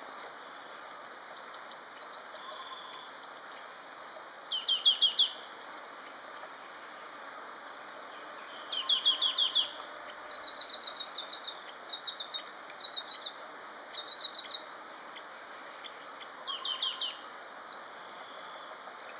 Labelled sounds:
Fire-capped Tit (Cephalopyrus flammiceps)